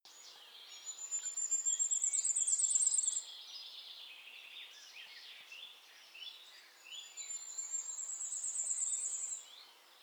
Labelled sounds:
Common Firecrest (Regulus ignicapilla)
- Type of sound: song
- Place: Fermanville, Manche, Normandie, France
- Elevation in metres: 80
- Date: 2020-04-27 11:00